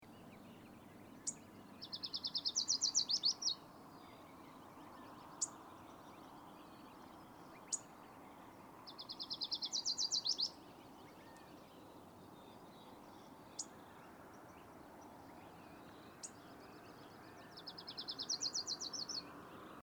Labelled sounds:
Lucy's Warbler (Leiothlypis luciae)
- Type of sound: song
- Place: Catalina State Park site A16, Pima County, Arizona, United States
- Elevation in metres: 800
- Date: 2015-03-31 06:00
- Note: Natural vocalizations. Recording amplified using Audacity